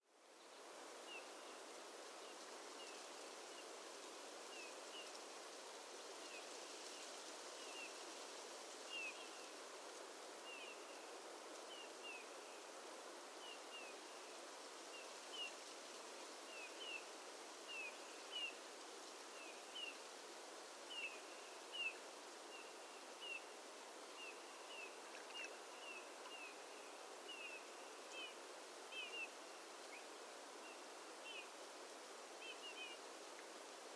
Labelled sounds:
Eurasian Bullfinch (Pyrrhula pyrrhula)
- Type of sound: flight call
- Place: Hällögern; Västerbotten, Sweden
- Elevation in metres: 0
- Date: 2019-10-06 05:00